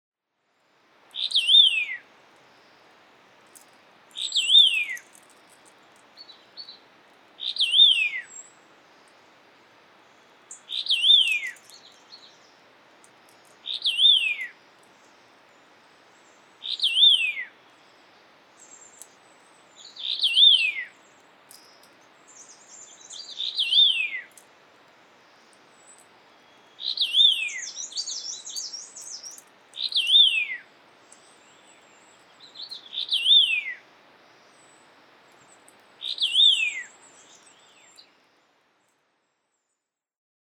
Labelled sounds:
Scaly Laughingthrush (Trochalopteron subunicolor)
- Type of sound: song
- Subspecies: subunicolor
- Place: Chentang, Rikaze Shi, Xizang Zizhiqu, China
- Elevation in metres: 2500
- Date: 2020-10-16 09:40